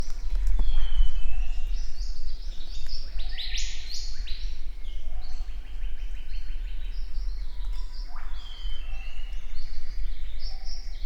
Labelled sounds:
Russet-tailed Thrush (Zoothera heinei)
- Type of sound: song
- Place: Bunya Mountains National Park, Australia
- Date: 2018-11-26 06:30